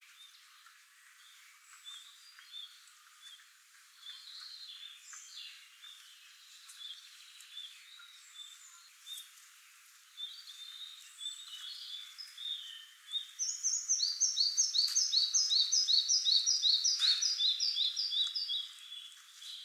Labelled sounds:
Red-breasted Flycatcher (Ficedula parva)
- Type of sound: call, song
- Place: Castricum, Castricum, Noord-Holland, Netherlands
- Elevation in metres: 20
- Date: 2014-05-25 13:49